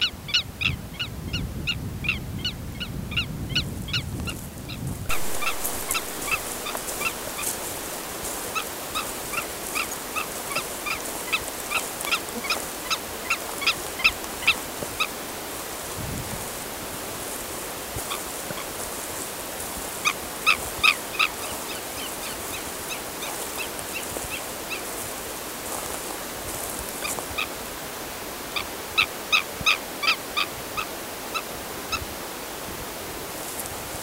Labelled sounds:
Andean Lapwing (Vanellus resplendens)
- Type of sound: alarm call